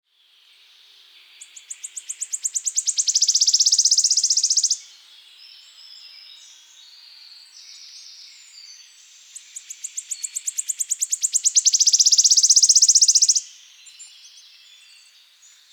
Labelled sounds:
Wood Warbler (Phylloscopus sibilatrix)
- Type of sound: song
- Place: Zales'ye, Pruzhany District, Brest Region, Belarus
- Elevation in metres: 160
- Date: 2019-05-24